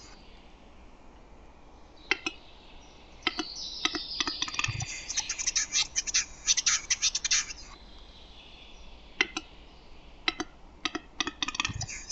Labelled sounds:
Western Capercaillie (Tetrao urogallus)